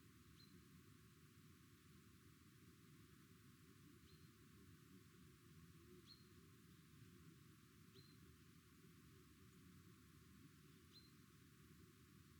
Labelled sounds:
Common Chaffinch (Fringilla coelebs)